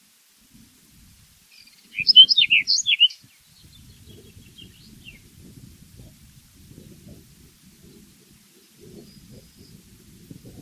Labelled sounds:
Whinchat (Saxicola rubetra)
- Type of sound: song